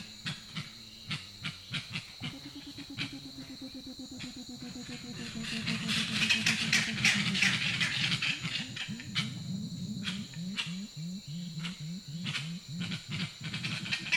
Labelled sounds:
Grey-winged Trumpeter (Psophia crepitans)